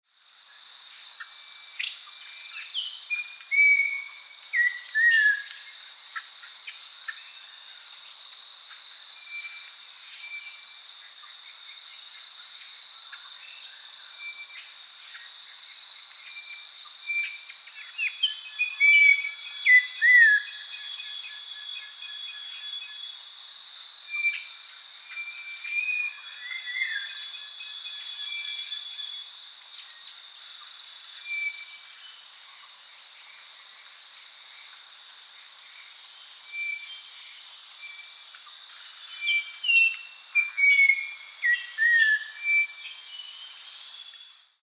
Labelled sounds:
Mountain Illadopsis (Illadopsis pyrrhoptera)
- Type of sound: call, song
- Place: Echuya Central Forest Reserve, Kabale, Western Region, Uganda
- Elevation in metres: 2400
- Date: 2015-02-25 07:12
- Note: Group of three or more individuals creeping on tree trunks and moving through dense understorey. Habitat: primary montane forest